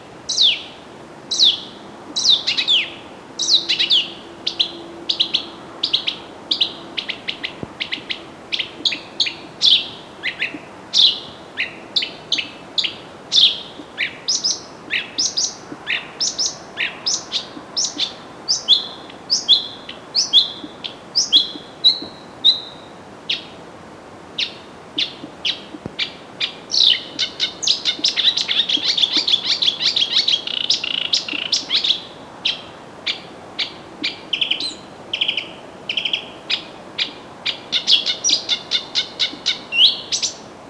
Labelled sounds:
Marsh Warbler (Acrocephalus palustris)
- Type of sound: song